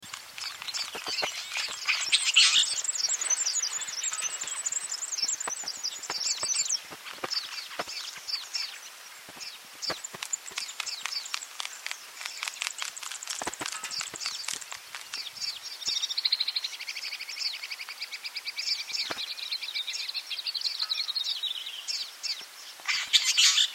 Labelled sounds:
Cape Sugarbird (Promerops cafer)
- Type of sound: song
- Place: De Hoop Nature Reserve, South Africa
- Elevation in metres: 100
- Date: 2010-07-24 10:35